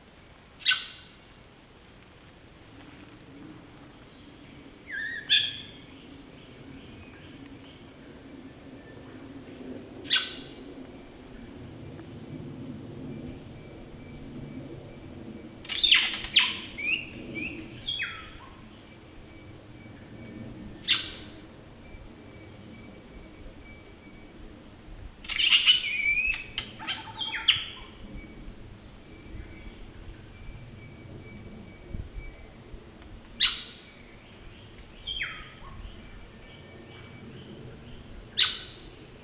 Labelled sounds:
Tooth-billed Bowerbird (Scenopoeetes dentirostris)
- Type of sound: song